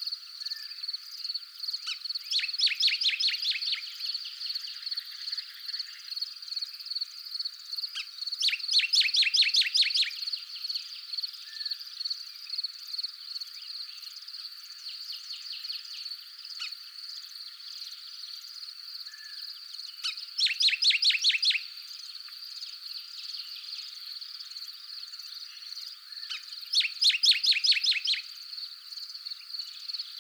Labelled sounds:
Canyon Towhee (Melozone fusca)
- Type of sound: song